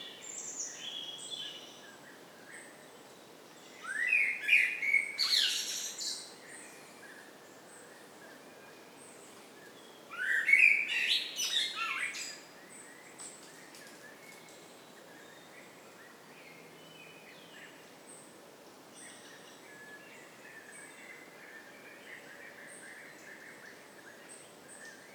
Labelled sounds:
Common Blackbird (Turdus merula)
- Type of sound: song